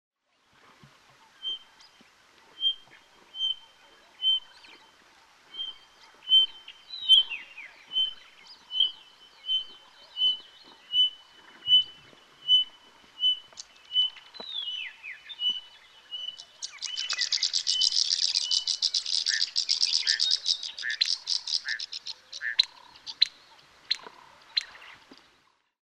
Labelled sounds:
Pririt Batis (Batis pririt)
- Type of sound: song
- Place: Spitzkoppe, Namibia
- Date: 2016-11-10 6:30